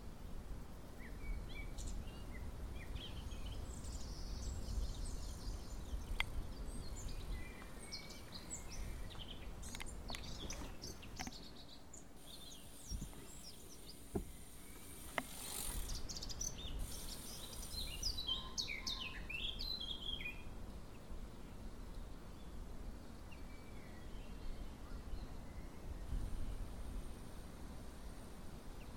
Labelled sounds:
Eurasian Blackcap (Sylvia atricapilla)
- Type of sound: song